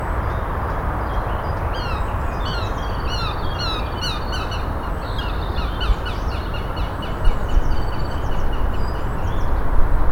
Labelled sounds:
Eurasian Sparrowhawk (Accipiter nisus)
- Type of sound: call
- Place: Berlin, Germany
- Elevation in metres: 40
- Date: 2019-04-16 16:35
- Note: Sparrowhawk. Occupied nest in a birch. Female sitting in the nest. Wailing call followed by series of kek-ke-kek, somewhat similar to goshawk calls, but softer. Male showed up at the nest seconds after. Both left the nest. Female perched on a nearby tree to eat prey. Male perched on another tree. This continued for 8 minutes. Female looked up when crows flew by. Saw same nest attacked by two crows on the previous day, defended by female. Location obscured to protect nest. Urban area, traffic sounds. Recorded with an Olympus handheld recorder, from 35 m distance. Built-in mic. No filters